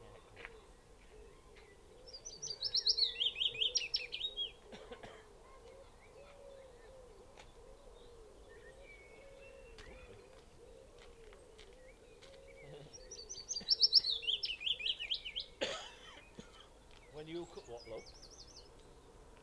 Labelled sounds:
Willow Warbler (Phylloscopus trochilus)
- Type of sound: song